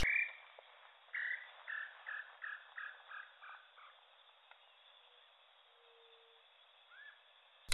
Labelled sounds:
Tataupa Tinamou (Crypturellus tataupa)
- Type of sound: song
- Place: Cananéia, São Paulo, Brazil
- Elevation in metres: 50
- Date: 2018-09-08 18:06